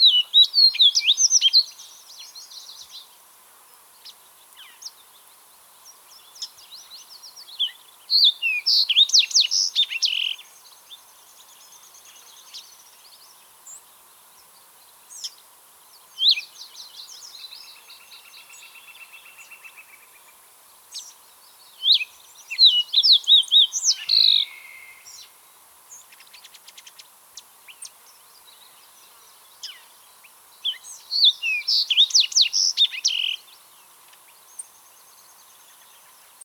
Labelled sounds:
Slate-colored Fox Sparrow (Passerella schistacea)
- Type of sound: song